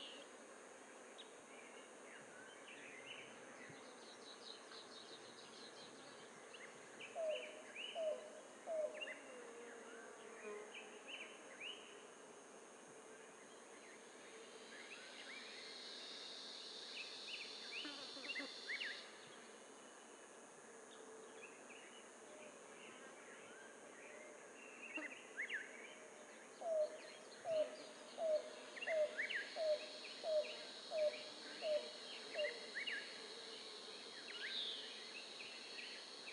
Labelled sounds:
Yellow-billed Cuckoo (Coccyzus americanus)
- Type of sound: song